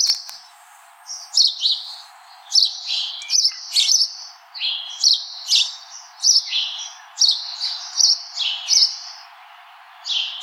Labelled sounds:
House Sparrow (Passer domesticus)
- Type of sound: call